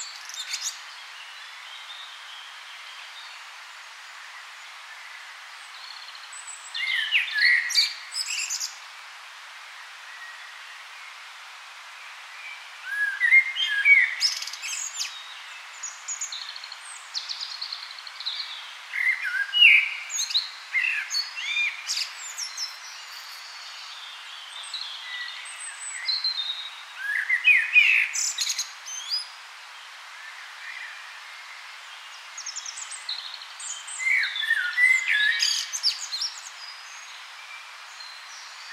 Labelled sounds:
Common Blackbird (Turdus merula)
- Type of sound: song